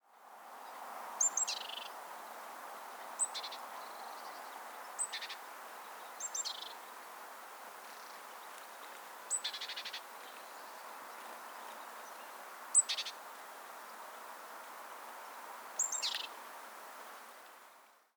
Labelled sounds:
Great Tit (Parus major)
- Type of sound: call
- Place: Ardetzenberg, Feldkirch, Vorarlberg, Austria
- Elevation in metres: 550
- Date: 2022-01-23 11:30
- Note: some individuals of Great Tits (Parus major), focused on 2 males hopping around each other on a twig (part 3), the two males are calling differently